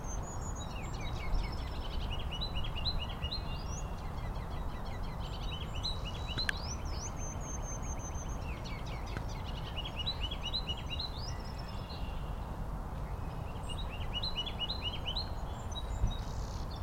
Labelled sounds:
Ruby-crowned Kinglet (Corthylio calendula)
- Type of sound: song
- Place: Ile Sainte-Hélène, Canada
- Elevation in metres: 10
- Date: 2015-04-19 10:00